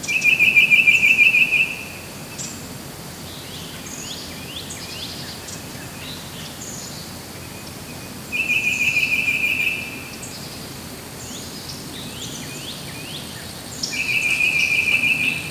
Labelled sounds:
Tufted Titmouse (Baeolophus bicolor)
- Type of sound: song
- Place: Louisiana (near Vidalia), Concordia Parish, Louisiana, United States
- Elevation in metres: 10
- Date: 2017-02-19 9:00
- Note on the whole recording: Bird recorded in an extensive tract of tall, secondary broadleaf bottomland forest